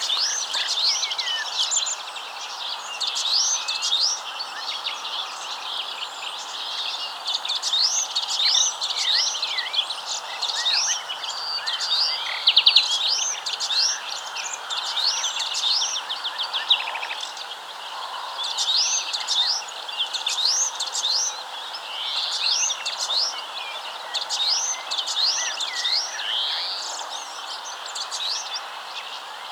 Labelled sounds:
Common Waxbill (Estrilda astrild)
- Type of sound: call, song, flock calling
- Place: charca de diego puertas, los palacios, sevilla, andalucía, Spain
- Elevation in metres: 10
- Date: 2018-05-04 21:30